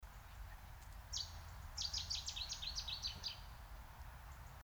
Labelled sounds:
Cetti's Warbler (Cettia cetti)
- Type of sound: song
- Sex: male
- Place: Córdoba, Córdoba, Andalucía, Spain
- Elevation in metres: 90
- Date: 2018-01-01